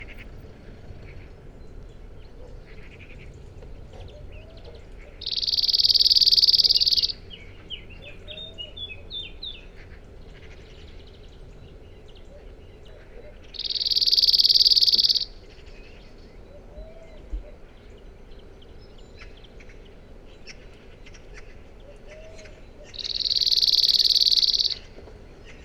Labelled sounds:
Cirl Bunting (Emberiza cirlus)
- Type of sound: song
- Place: Belgentier, Var, Provence-Alpes-Côte d'Azur, France
- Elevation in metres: 170
- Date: 2018-03-16 13:30